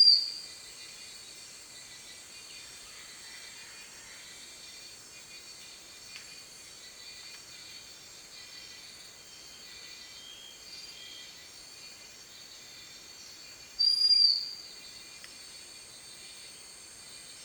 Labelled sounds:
Berlepsch's Tinamou (Crypturellus berlepschi)
- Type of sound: song